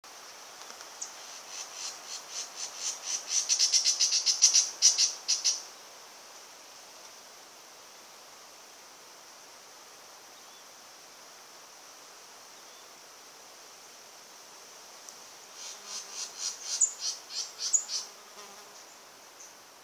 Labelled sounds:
Red-throated Ant Tanager (Habia fuscicauda)
- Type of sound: call
- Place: Finca Cashapa (Sector Las Urupas), Rio Amarillo, Santa Rita, Copan, Honduras
- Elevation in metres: 850
- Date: 2014-12-30 11:00